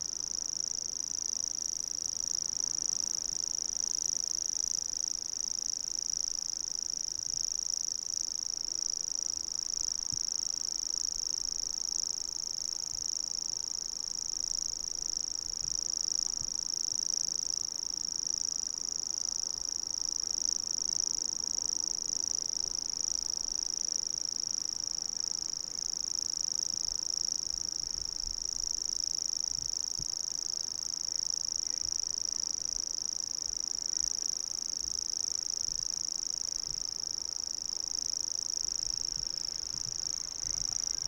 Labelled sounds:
Common Grasshopper Warbler (Locustella naevia)
- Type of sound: song